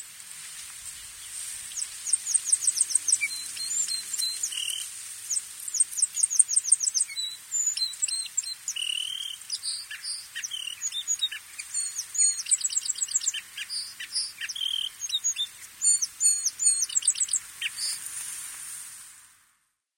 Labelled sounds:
Song Sparrow (Melospiza melodia)
- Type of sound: subsong